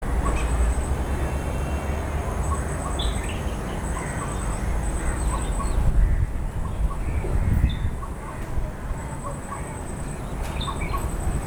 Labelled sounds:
Red-whiskered Bulbul (Pycnonotus jocosus)
- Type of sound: call
- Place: Bardez (near Calangute), North Goa, Goa, India
- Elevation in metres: 10
- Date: 2014-11-10 16:00